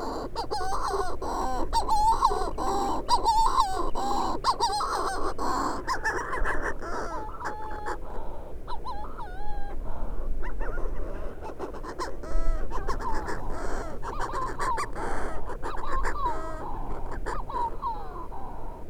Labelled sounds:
Manx Shearwater (Puffinus puffinus)